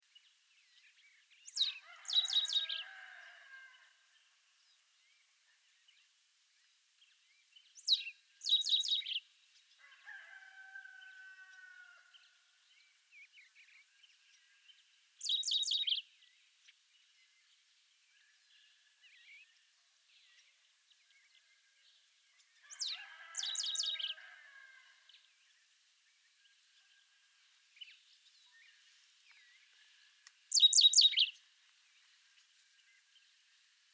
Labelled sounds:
Rusty Sparrow (Aimophila rufescens)
- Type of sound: song
- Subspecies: rufescens
- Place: Reserva Ecológica Sierra de San Juan--La Noria, Nayarit, Mexico
- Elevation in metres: 1500
- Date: 2019-04-25 17:55
- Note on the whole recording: singing from a prickly pear patch or a 2 m fence post in an open field; interval altered at 2:17